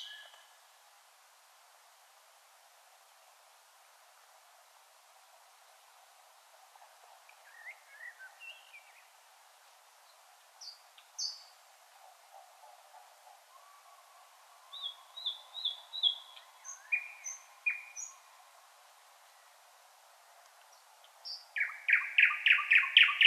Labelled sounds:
Thrush Nightingale (Luscinia luscinia)
- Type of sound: song